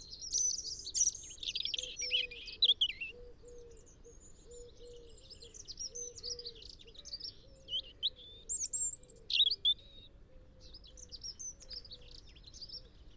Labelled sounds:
European Robin (Erithacus rubecula)
- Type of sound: song